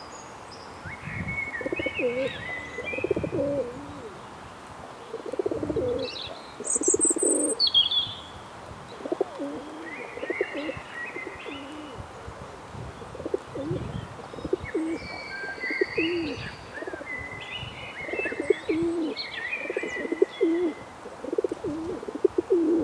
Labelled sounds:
Rock Dove (Columba livia)
- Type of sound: call